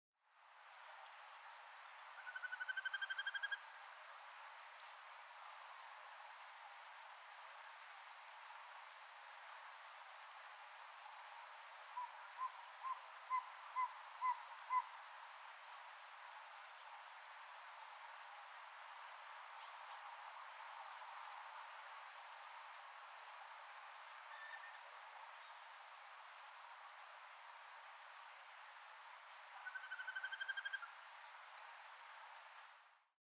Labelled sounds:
Mountain Pygmy Owl (Glaucidium gnoma)
- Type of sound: call
- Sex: female
- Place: Huachuca Canyon, Ft Huachuca, Arizona, United States
- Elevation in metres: 1700
- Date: 2013-04-24 11:36
- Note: the female left the nest hole to meet male with prey, female called twice in recording, perhaps it was the male that called in the middle of the recording